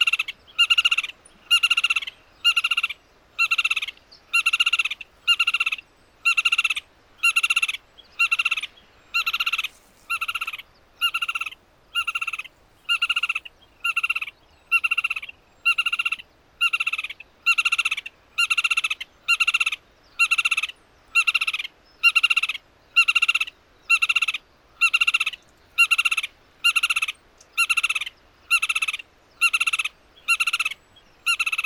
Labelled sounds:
Tschudi's Tapaculo (Scytalopus acutirostris)
- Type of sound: song